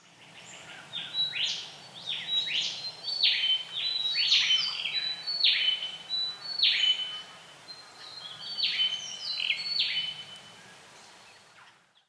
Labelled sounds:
Pilotbird (Pycnoptilus floccosus)
- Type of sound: song
- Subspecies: sandlandi
- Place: Barren Grounds, New South Wales, Australia
- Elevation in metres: 600
- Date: 2014-09-26 08:00